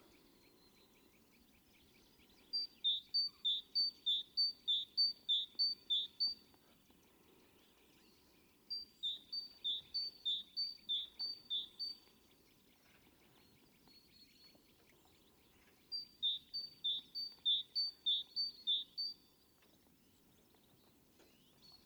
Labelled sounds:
Great Tit (Parus major)
- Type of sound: song